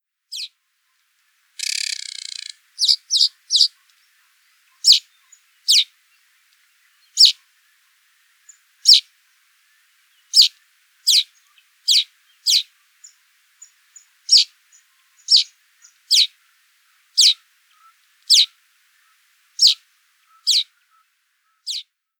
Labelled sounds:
Southern Masked Weaver (Ploceus velatus)
- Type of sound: call
- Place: JB Marks Local Municipality, Southern DC, North West, South Africa
- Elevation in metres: 1400
- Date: 2019-09-17 07:00
- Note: Male chirping at nest he was busy building